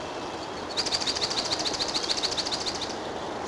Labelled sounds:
Swamp Sparrow (Melospiza georgiana)
- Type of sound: song
- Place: Mississippi National River and Recreation Area (near Saint Paul), Ramsey, Minnesota, United States
- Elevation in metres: 220
- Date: 2006-05-14 09:00